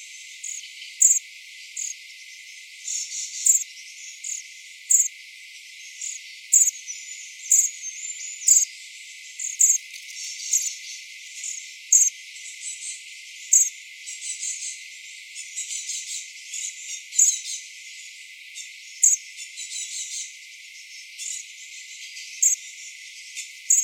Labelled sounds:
European Pied Flycatcher (Ficedula hypoleuca)
- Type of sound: begging call